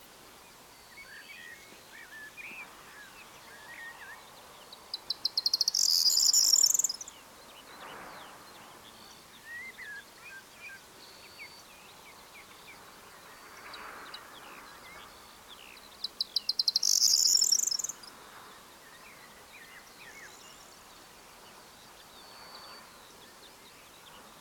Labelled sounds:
Corn Bunting (Emberiza calandra)
- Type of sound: song